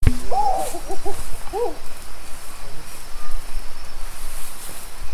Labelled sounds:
Black-banded Owl (Strix huhula)
- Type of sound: alarm call, song
- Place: Av. Barao Do Rio Branco (07585) (near Aparecida de Goiânia), Aparecida de Goiânia, Goiás, Brazil
- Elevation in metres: 850
- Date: 2022-05-14 04:00